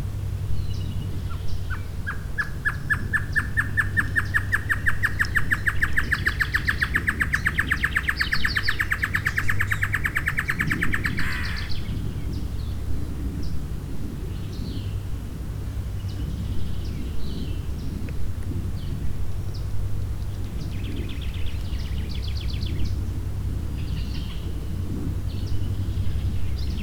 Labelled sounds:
Great Antshrike (Taraba major)
- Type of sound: song